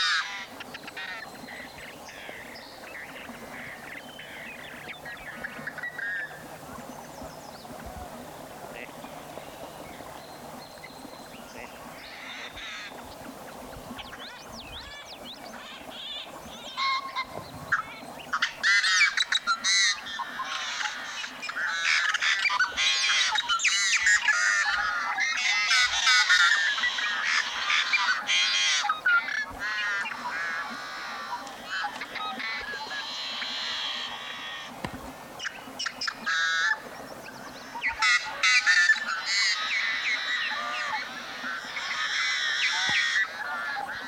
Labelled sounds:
Yellow-headed Blackbird (Xanthocephalus xanthocephalus)
- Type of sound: song